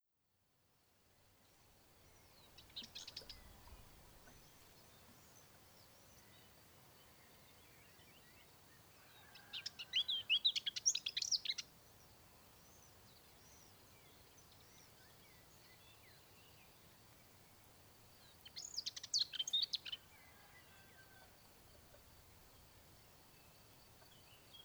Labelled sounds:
Eastern Subalpine Warbler (Curruca cantillans)
- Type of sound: song
- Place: Villa Passo, TE, Italy
- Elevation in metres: 600
- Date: 2019-05-09 16:30